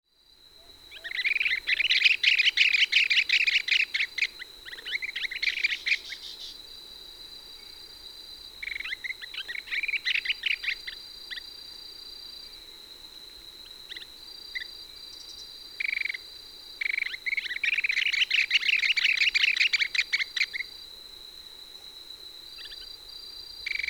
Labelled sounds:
Yellow Tyrannulet (Capsiempis flaveola)
- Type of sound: duet, song
- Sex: female, male
- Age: adult
- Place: Boa Nova, Bahia, Brazil
- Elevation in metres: 1000
- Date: 2020-07-15 07:30